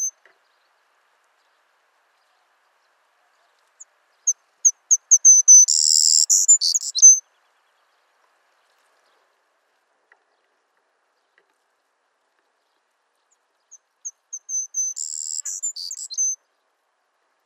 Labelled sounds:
Savannah Sparrow (Passerculus sandwichensis)